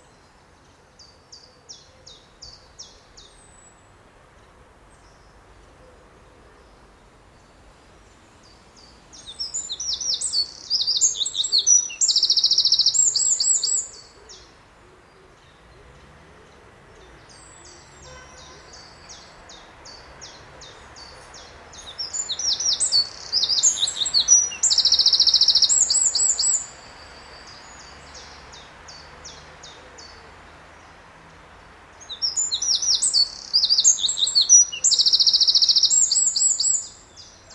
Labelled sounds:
Eurasian Wren (Troglodytes troglodytes)
- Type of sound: song